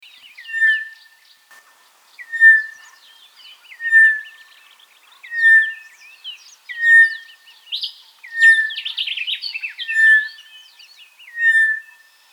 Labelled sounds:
Southern Boubou (Laniarius ferrugineus)
- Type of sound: call
- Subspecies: tongensis
- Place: Mkhuze Game Reserve, Kwazulu-Natal, South Africa
- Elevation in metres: 120
- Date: 2019-11-07 05:38